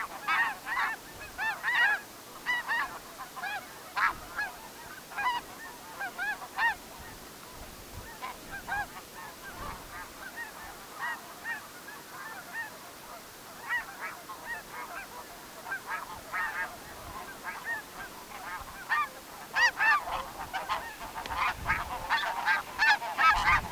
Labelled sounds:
Snow Goose (Anser caerulescens)